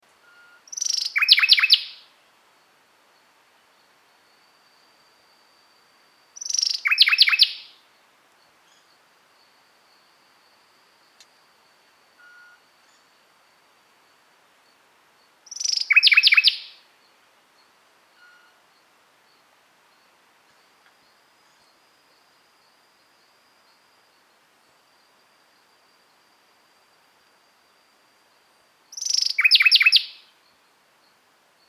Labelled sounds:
Bay Wren (Cantorchilus nigricapillus)
- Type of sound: song
- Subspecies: nigricapillus
- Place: Buenaventura NR, El Oro, Ecuador
- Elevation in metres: 500
- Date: 2018-03-24